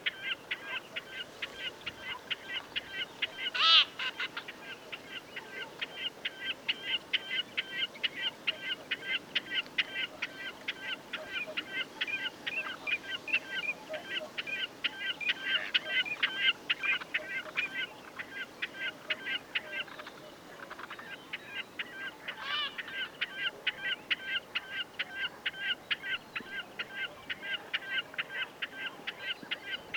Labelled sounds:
Common Snipe (Gallinago gallinago)
- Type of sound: song